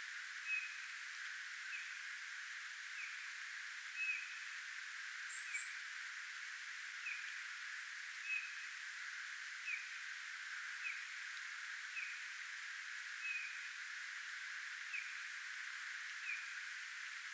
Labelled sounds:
Eurasian Bullfinch (Pyrrhula pyrrhula)
- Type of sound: call